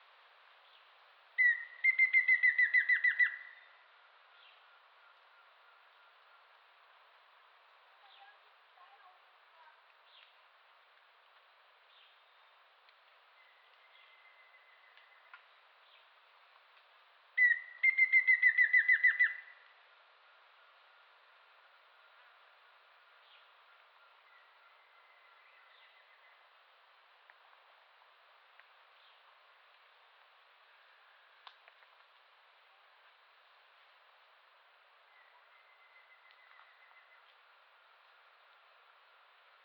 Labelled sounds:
Mayan Antthrush (Formicarius moniliger)
- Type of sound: song
- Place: Calakmul, Campeche, Mexico
- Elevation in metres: 240
- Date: 2016-08-17 08:00